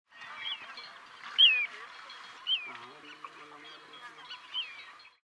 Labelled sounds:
Little Ringed Plover (Charadrius dubius)
- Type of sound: call
- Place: Jaitpur Chambal, Dhaulpur, Madhya Pradesh, India
- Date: 2019-04-07 13:30